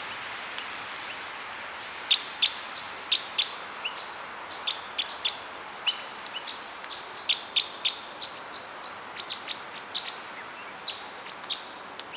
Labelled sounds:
Red Crossbill (Loxia curvirostra)